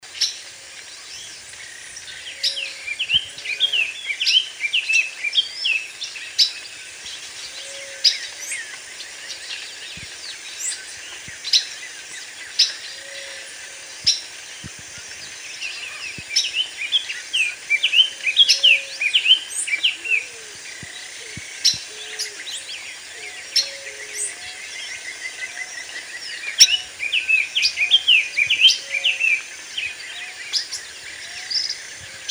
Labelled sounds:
Black-faced Tanager (Schistochlamys melanopis)
- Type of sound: song
- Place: Estrada Perdida, Parque Nacional do Viruá, Caracaraí, Roraima, Brazil
- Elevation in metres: 50
- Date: 2011-08-16 06:30